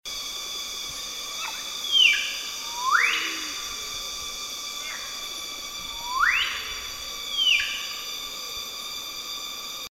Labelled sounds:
Long-tailed Myna (Mino kreffti)
- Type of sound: song
- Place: New Ireland, Bismarck Archipelago, Papua New Guinea
- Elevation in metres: 700
- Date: 2008-09-07 10:00
- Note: usually considered a good species, Long-tailed Myna